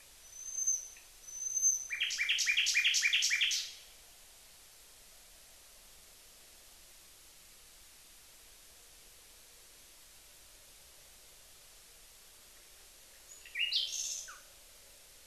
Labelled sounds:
Common Nightingale (Luscinia megarhynchos)
- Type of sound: song